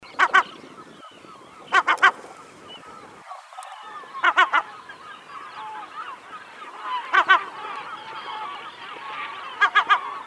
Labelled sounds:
Vega Gull (Larus vegae)
- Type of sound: call
- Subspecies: mongolicus
- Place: Boon Tsagaan Lake, Baatsagaan, Bayankhongor, Mongolia
- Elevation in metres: 1300
- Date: 2019-05-31 06:02